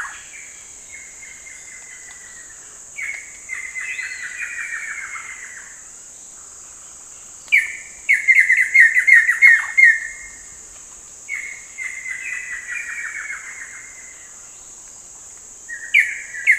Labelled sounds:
Goeldi's Antbird (Percnostola goeldii)